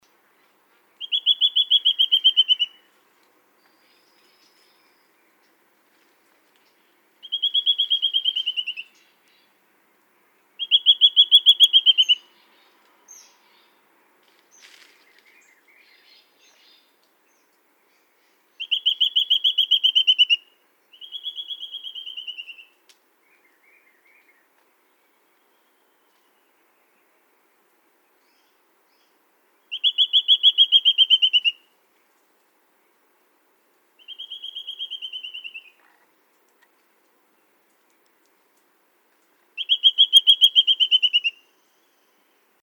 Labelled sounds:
Rufous-backed Antvireo (Dysithamnus xanthopterus)
- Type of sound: song in duet
- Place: Itatiaia National Park. Agulhas Negras road, Brazil
- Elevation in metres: 1850
- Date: 2004-07-04 08:54
- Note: High altitude montane forest. Same pair as recorded in XC342831